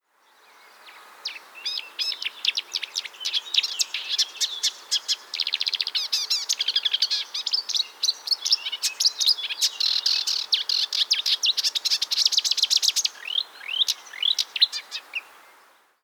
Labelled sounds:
Marsh Warbler (Acrocephalus palustris)
- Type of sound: song
- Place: Tychy, Tychy, śląskie, Poland
- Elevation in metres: 260
- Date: 2019-06-13 06:38
- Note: Wet meadow, edge of the city, high pass filter 1600 Hz 12 dB, ZOOM H1n